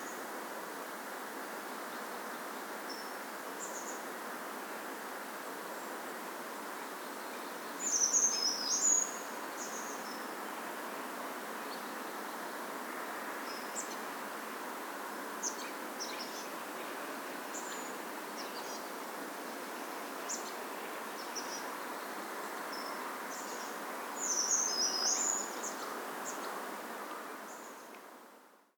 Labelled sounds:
Brown Creeper (Certhia americana)
- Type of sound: song